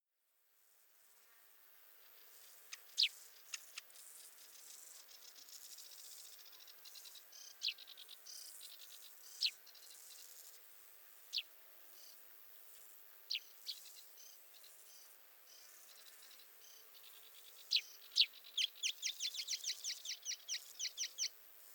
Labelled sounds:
Eurasian Tree Sparrow (Passer montanus)
- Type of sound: call
- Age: adult
- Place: Karcag, Karcag District, Jász-Nagykun-Szolnok, Hungary
- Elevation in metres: 80
- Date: 2021-07-06 10:26